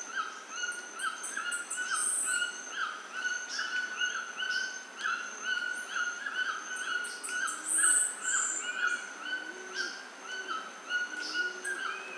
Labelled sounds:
Pectoral Sparrow (Arremon taciturnus)
- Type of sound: song